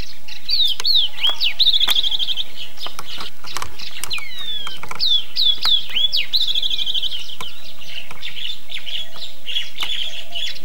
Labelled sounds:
Yellow-eyed Babbler (Chrysomma sinense)
- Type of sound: song